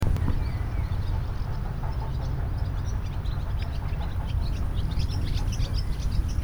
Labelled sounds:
Barn Swallow (Hirundo rustica)
- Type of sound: flight call
- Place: Nago-torbole, Provincia di Trento, Trentino-Alto Adige, Italy
- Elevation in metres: 60
- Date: 2019-04-05 11:30